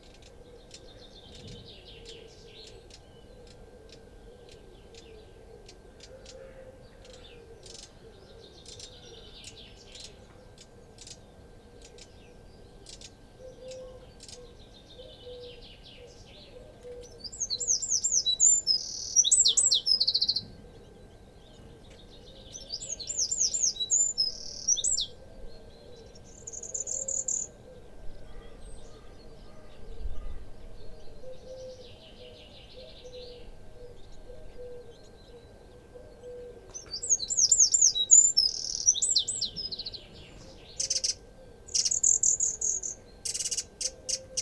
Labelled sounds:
Eurasian Wren (Troglodytes troglodytes)